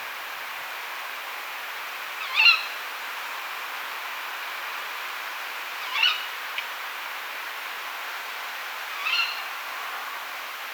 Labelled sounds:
Tawny Owl (Strix aluco)
- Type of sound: call